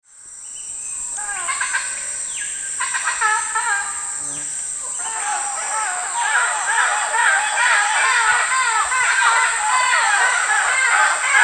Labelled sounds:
Red-throated Caracara (Ibycter americanus)
- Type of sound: call
- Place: Maripasoula, Grand Inini, French Guiana
- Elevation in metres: 90
- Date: 2011-09-28